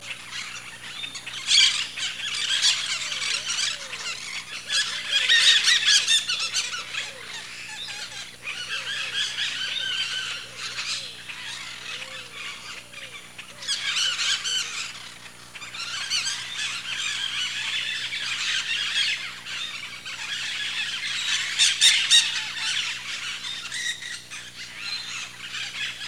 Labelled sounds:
Green Parakeet (Psittacara holochlorus)
- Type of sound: call
- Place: Hotel Talinul grounds, San Luis Potosí, Mexico
- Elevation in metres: 100
- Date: 2000-06-08 07:00
- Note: ID certainty 100%. (Archiv. tape 105 side A track 14 seq. A)